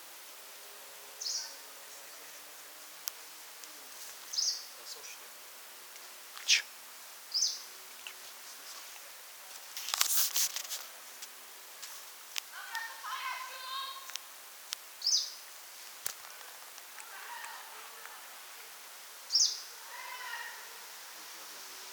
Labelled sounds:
Greenish Warbler (Phylloscopus trochiloides)
- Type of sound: call
- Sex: male
- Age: adult
- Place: Jastarnia, Powiat pucki, Pomorskie, Poland
- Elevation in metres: 0
- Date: 2023-06-08 21:30